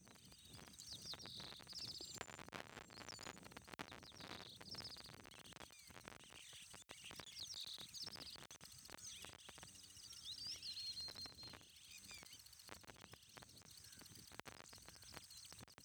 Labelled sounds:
Sykes's Lark (Galerida deva)
- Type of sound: song